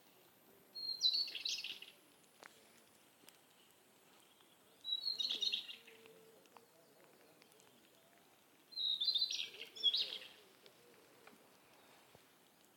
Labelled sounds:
Taiwan Shortwing (Brachypteryx goodfellowi)
- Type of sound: song
- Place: Yushan, Taiwan
- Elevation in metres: 3200
- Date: 2020-05-28 11:30
- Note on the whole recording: Recorded by Samsung J5 built-in mic